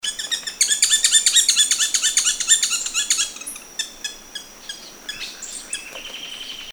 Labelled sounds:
Red-stained Woodpecker (Veniliornis affinis)
- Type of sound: canto
- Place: Serra da Curiosidade, Carolina-MA, Maranhão, Brazil
- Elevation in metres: 330
- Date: 2016-04-16 09:15
- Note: habitat:Mata Úmida de Baixão; recorder:Sony PCM-M10; microphone:Sennheiser ME-066; volume setting:7.; weather:Ensolarado